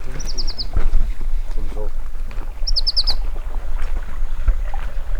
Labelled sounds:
Brown-throated Martin (Riparia paludicola)
- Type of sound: flight call
- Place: Bemanevika, Bealanana District, Mahajanga Province, Madagascar
- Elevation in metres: 1600
- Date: 2020-12-03 08:45